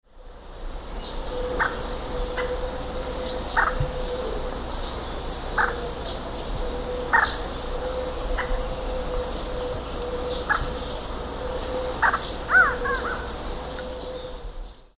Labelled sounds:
Black-crowned Antshrike (Thamnophilus atrinucha)
- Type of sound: alarm call, call
- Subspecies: atrinucha
- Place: Los Ríos: Jauneche, Ecuador
- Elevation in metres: 70
- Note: Moore et al. 2013: Bird Sounds of Ecuador DVD. Pair. Some intervals hortened